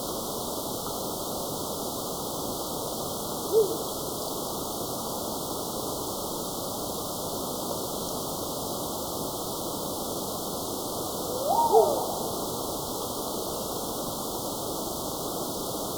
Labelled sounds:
African Wood Owl (Strix woodfordii)
- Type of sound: song